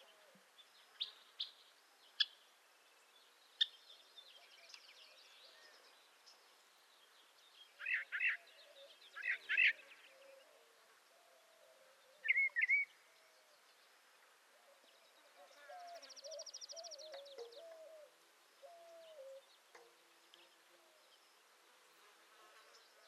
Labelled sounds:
Northern Mockingbird (Mimus polyglottos)
- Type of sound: song